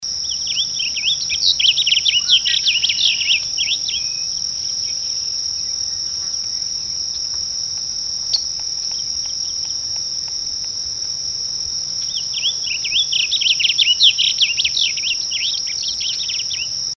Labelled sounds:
Blue Grosbeak (Passerina caerulea)
- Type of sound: song
- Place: Joachim Bible Refuge, Green County, Tennessee, United States
- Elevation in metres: 300
- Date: 2012-06-17